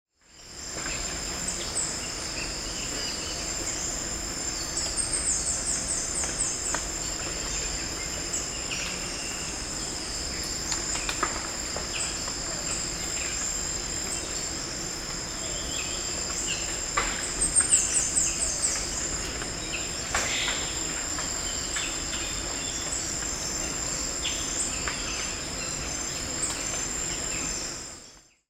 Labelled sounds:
Halmahera Flowerpecker (Dicaeum schistaceiceps)
- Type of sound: call, song
- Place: Weda, Central Halmahera, North Maluku, Indonesia
- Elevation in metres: 80
- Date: 2019-09-01 07:30
- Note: Both Halmahera Flowerpecker & Olive-backed Sunbird present - I'm fairly sure this is the flowerpecker though not 100%